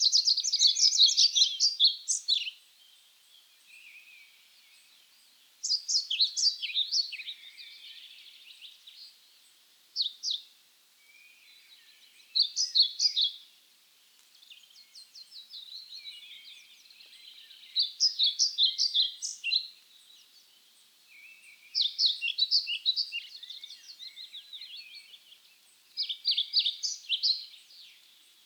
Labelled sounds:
European Pied Flycatcher (Ficedula hypoleuca)
- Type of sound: song